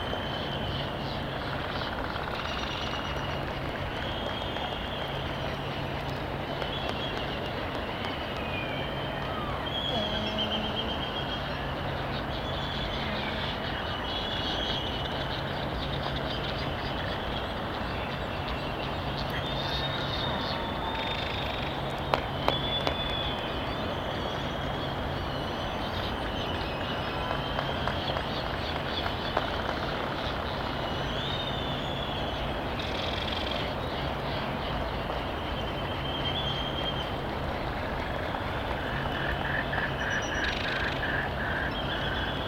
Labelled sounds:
Laysan Albatross (Phoebastria immutabilis)